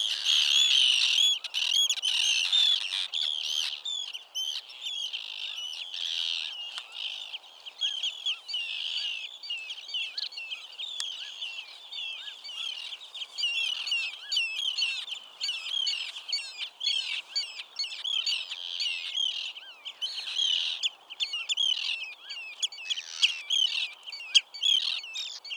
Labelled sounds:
Arctic Tern (Sterna paradisaea)